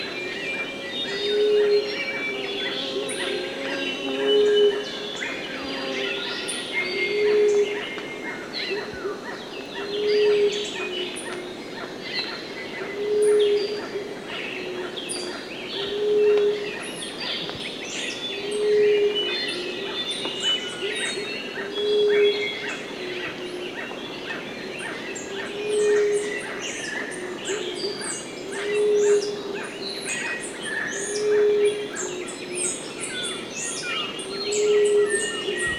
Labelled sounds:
Ruddy Quail-Dove (Geotrygon montana)